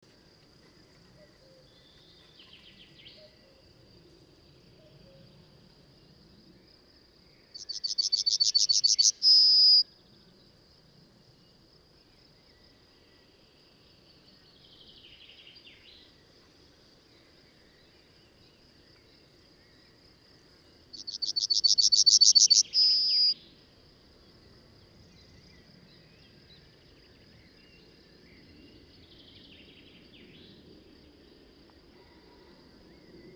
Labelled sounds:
Yellowhammer (Emberiza citrinella)
- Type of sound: song
- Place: Forêt Domaniale des Trois Pignons (near Arbonne-la-Forêt), Seine-et-Marne, Île-de-France, France
- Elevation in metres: 70
- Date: 2008-05-21 09:30